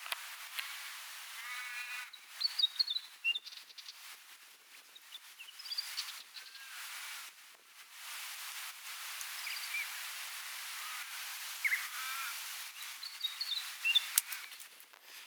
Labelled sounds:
Willie Wagtail (Rhipidura leucophrys)
- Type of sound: call
- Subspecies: leucophrys
- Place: Victoria Park, Town of Victoria Park, Western Australia, Australia
- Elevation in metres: 20
- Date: 2018-12-06 14:30